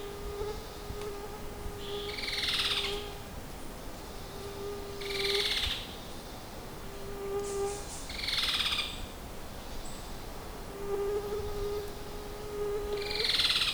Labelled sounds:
Buff-throated Foliage-gleaner (Automolus ochrolaemus)
- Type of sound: song